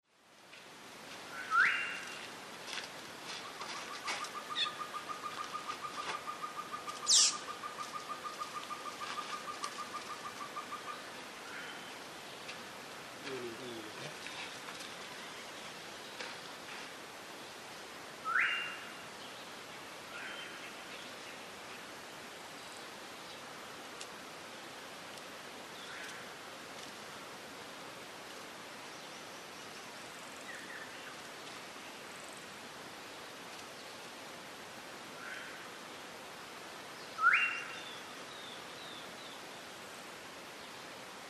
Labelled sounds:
Pale-browed Tinamou (Crypturellus transfasciatus)
- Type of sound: song
- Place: Reserva Natural La Ceiba (Zapotillo - Loja) Balsa Real, Ecuador
- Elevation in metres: 360
- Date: 2015-03-01 11:00